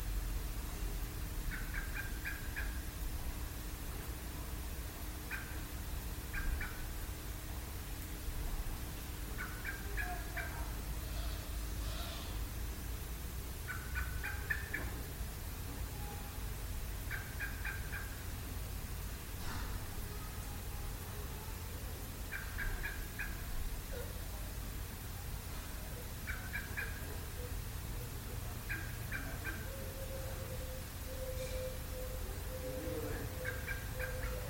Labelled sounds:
Common Blackbird (Turdus merula)
- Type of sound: call
- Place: Praia Dona Ana (near Lagos), Faro, Portugal
- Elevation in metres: 0
- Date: 2022-08-23 07:53